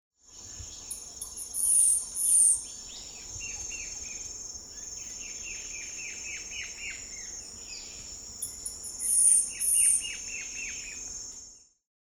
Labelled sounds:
Pectoral Sparrow (Arremon taciturnus)
- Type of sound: song
- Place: Campina, São Sebastião do Passé, Bahia., Brazil
- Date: 2010-02-21 6:40